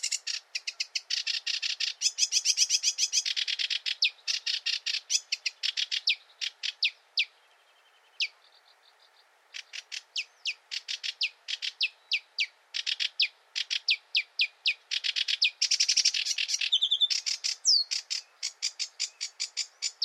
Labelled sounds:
Sedge Warbler (Acrocephalus schoenobaenus)
- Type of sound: song